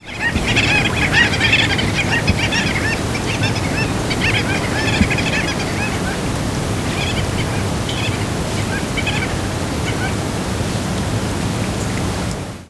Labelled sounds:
Gull-billed Tern (Gelochelidon nilotica)
- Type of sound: flight call
- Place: Boardwalk hide, Mai Po Nature Reserve, Hong Kong, China
- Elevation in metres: 0
- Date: 1991-04-08